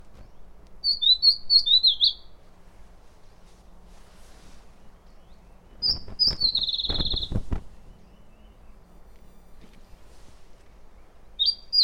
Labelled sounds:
White-spectacled Warbler (Phylloscopus intermedius)
- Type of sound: song
- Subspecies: intermedius
- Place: Emei Feng, Fujian, China
- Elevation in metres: 950
- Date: 2017-04-28 07:00